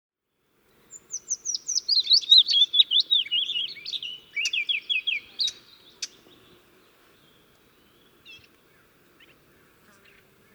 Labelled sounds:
Willow Warbler (Phylloscopus trochilus)
- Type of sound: song
- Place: Stange, Hedmark, Norway
- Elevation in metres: 150
- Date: 2019-05-14 15:12